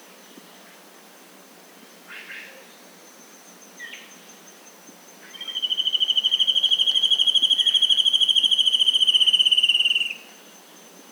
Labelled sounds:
Spot-backed Antshrike (Hypoedaleus guttatus)
- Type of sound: song